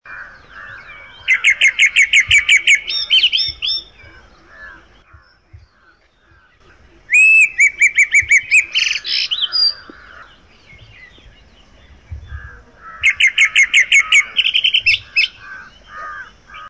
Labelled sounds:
Indian Blackbird (Turdus simillimus)
- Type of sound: Breeing
- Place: Jamboti, Karnataka, India
- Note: Bird makes this call during breeding season which falls between Mar to Sept. To give call bird selects elevated place